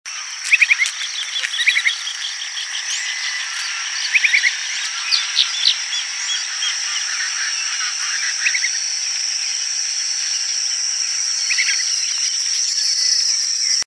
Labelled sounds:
Upland Sandpiper (Bartramia longicauda)
- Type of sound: call
- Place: Cercado, Beni Dept, Bolivia
- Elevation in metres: 150
- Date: 2012-09-06 07:00
- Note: Three birds flying over, presumably having just departed open fields along road